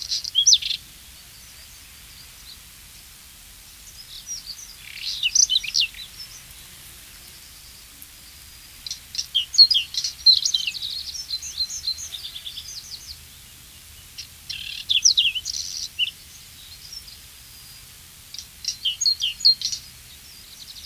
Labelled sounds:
Whinchat (Saxicola rubetra)
- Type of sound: song